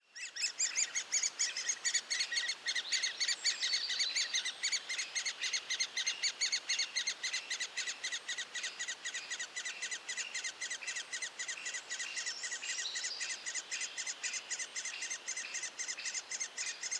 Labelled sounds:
Great Spotted Woodpecker (Dendrocopos major)
- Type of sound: begging call, call
- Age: adult, juvenile
- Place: Kämara, Tartu, Tartu maakond, Estonia
- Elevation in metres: 60
- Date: 2021-06-09 08:30
- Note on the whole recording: Nestlings in the nest and adult on the background. HPF NR